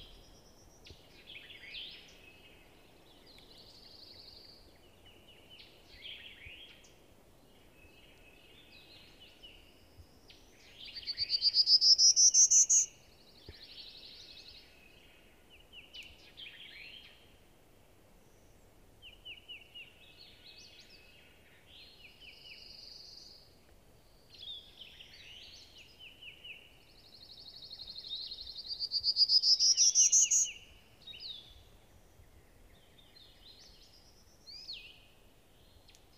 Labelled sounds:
Prairie Warbler (Setophaga discolor)
- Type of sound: song